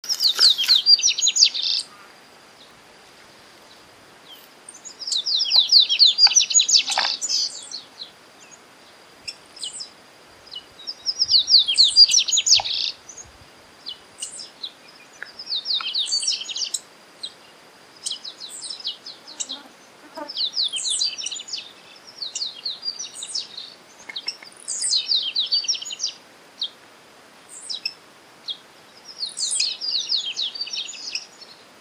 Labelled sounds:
Yellow-bellied Seedeater (Sporophila nigricollis)
- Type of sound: song
- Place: Cocalzinho de Goiás, Cocalzinho de Goiás, Goiás, Brazil
- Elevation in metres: 1100
- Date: 2018-01-07 18:17